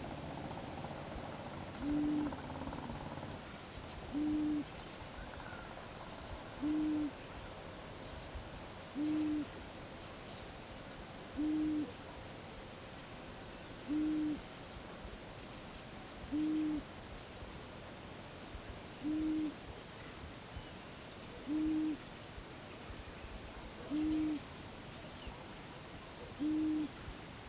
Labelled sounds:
Long-eared Owl (Asio otus)
- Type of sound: song